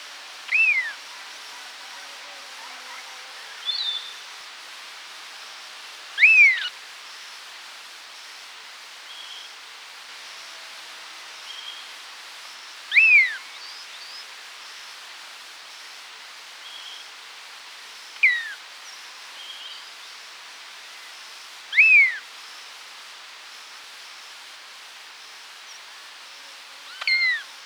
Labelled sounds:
Large Elaenia (Elaenia spectabilis)
- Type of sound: call